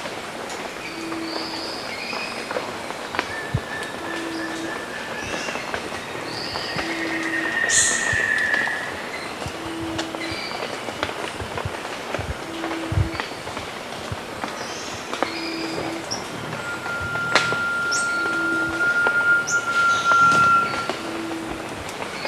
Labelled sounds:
Ruddy Quail-Dove (Geotrygon montana)
- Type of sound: song